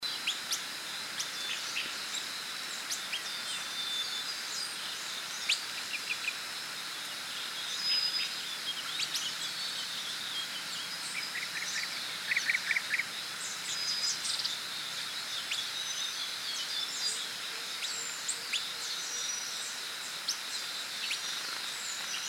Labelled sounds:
Mindanao White-eye (Heleia goodfellowi)
- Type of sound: call
- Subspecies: goodfellowi
- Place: New Bataan, Compostela Valley, Davao Region, Philippines
- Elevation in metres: 1100
- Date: 2020-02-12 07:01
- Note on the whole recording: "hwip" calls